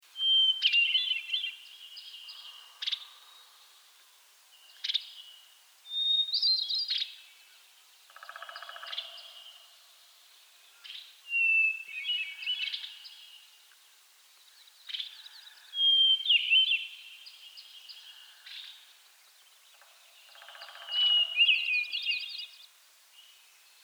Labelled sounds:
Hermit Thrush (Catharus guttatus)
- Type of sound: song
- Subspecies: auduboni
- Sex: male
- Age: adult
- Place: Hannagan Meadow region, Greenlee County, Arizona, United States
- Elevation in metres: 2800
- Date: 2019-05-30 06:05
- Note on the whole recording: interval shortened at 0:54